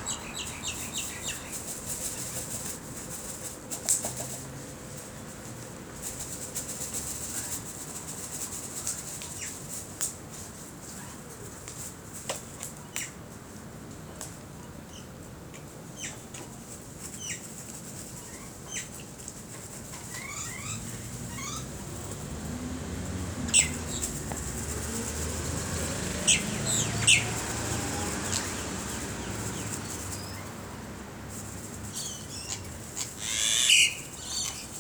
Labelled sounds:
Australian White Ibis (Threskiornis molucca)
- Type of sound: call